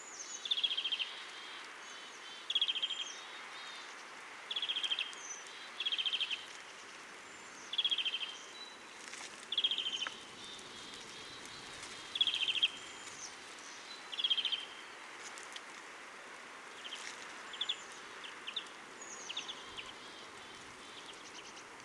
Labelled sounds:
European Greenfinch (Chloris chloris)
- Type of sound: call